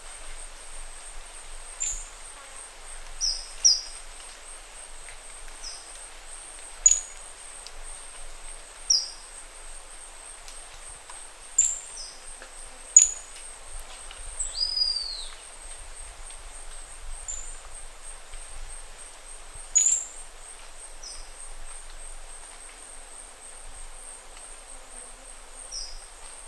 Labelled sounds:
Red-headed Manakin (Ceratopipra rubrocapilla)
- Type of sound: chamado/canto/lek